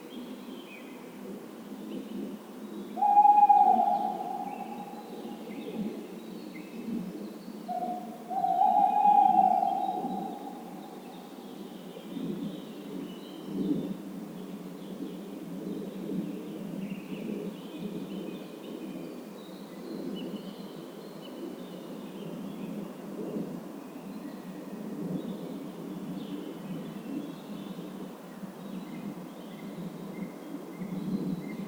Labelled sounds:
Tawny Owl (Strix aluco)
- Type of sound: song